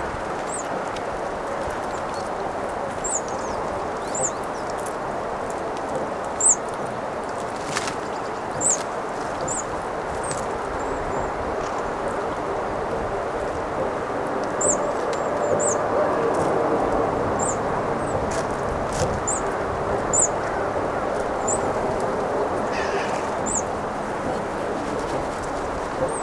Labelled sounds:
Hawfinch (Coccothraustes coccothraustes)
- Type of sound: call